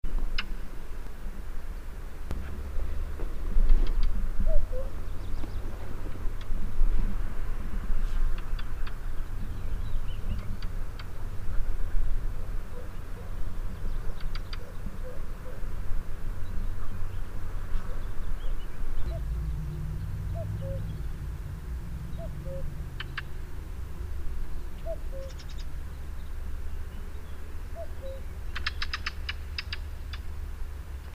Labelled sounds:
Ring Ouzel (Turdus torquatus)
- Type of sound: call
- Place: Collio, Brescia, Lombardia, Italy
- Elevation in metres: 1600
- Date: 2015-05-11 11:00